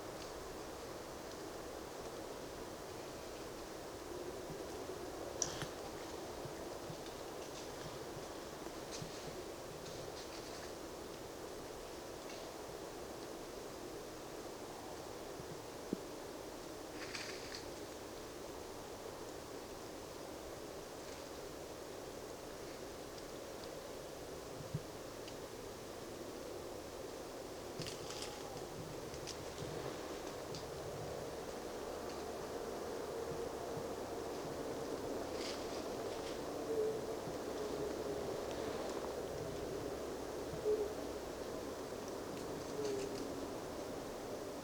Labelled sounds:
Tawny Owl (Strix aluco)
- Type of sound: song